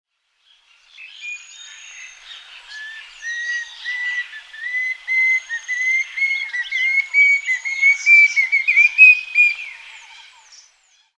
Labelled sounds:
Banded Bay Cuckoo (Cacomantis sonneratii)
- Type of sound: song
- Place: Tmat Boey, Preah Vihear Province, Cambodia
- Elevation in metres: 100
- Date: 2006-02-22
- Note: 2nd song type